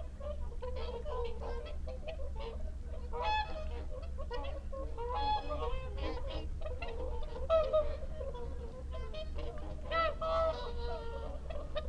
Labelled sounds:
Whooper Swan (Cygnus cygnus)